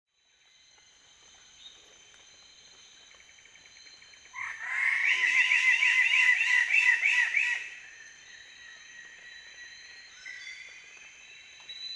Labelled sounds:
Standardwing (Semioptera wallacii)
- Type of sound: song
- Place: Lolobata National Park, Binagara Halmahera, Indonesia
- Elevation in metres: 190
- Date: 2015-01-03 06:06
- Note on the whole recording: Recorded with Olympus LS11 and Telinga SSM-microfon